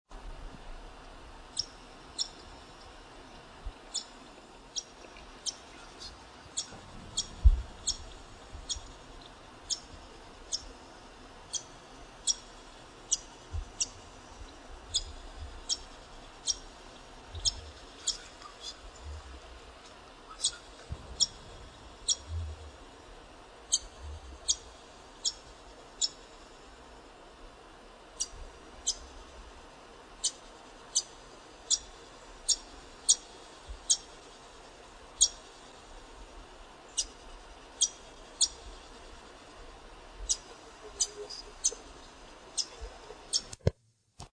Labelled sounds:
Mottle-cheeked Tyrannulet (Phylloscartes ventralis)
- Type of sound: call, song
- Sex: female, male
- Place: Yuto, Ledesma, Jujuy, Argentina
- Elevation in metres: 340
- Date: 1983-09-07 15:00
- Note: Songs or calls of one bird of unknown sex. Found in vegetation along the Río Yuto